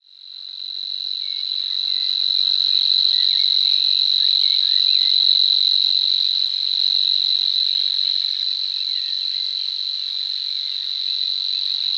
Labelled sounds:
Savi's Warbler (Locustella luscinioides)
- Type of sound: song
- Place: Kampen, Kampen, Overijssel, Netherlands
- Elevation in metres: 0
- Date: 2019-07-10 04:29